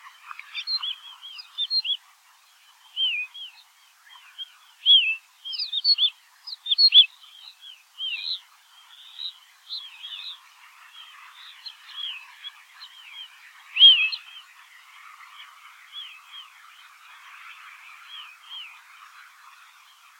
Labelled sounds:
Black-crowned Sparrow-Lark (Eremopterix nigriceps)
- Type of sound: call, song
- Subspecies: melanauchen
- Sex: male
- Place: Di-Zatmoh, Socotra, Yemen
- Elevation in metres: 3
- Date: 2000-03-05 07:00
- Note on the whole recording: Recording processed in Audacity (normalised, high-pass filtered, noise removed)